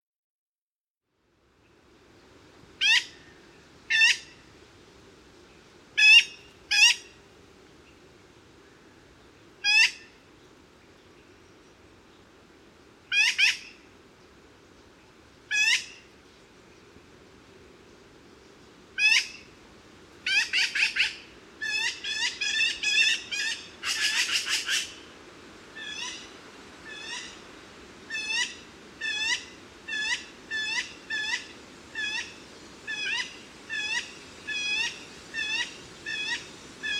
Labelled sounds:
Black-billed Magpie (Pica hudsonia)
- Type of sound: call, song
- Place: Fraser-Fort George F (near Willow River), Fraser-Fort George, British Columbia, Canada
- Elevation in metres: 600
- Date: 2018-07-07 19:00
- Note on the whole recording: Bird (possibly a juvenile?) calling from a thicket across the road from Harold Mann park. Only got short glimpses as the bird stayed in heavy cover